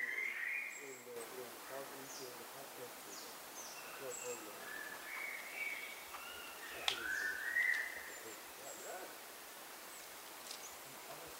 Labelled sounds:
Spotted Laughingthrush (Ianthocincla ocellata)
- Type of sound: song